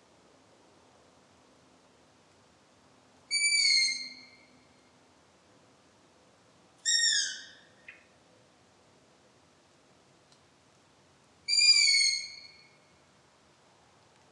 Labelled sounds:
Long-eared Owl (Asio otus)
- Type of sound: begging call